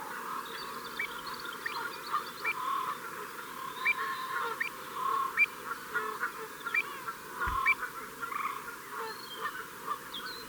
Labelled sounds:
Pied Avocet (Recurvirostra avosetta)
- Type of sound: flight call
- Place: Harelbeke, West Flanders, Flanders, Belgium
- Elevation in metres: 10
- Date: 2015-04-05 07:20
- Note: 6 individuals in migration flying above water